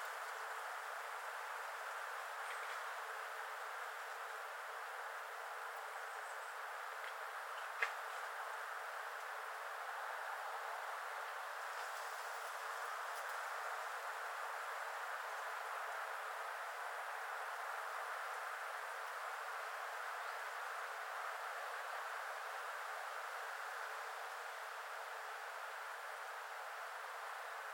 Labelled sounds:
Common Chiffchaff (Phylloscopus collybita)
- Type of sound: call